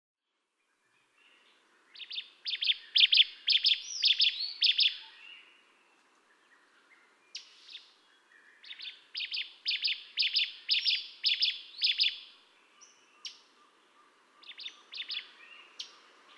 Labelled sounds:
Evergreen Forest Warbler (Bradypterus lopezi)
- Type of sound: song
- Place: Chowo forest, Nyika NP, Zambia
- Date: 2017-12-09 06:00
- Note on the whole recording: Duet, with female uttering higher-pitched notes during male's song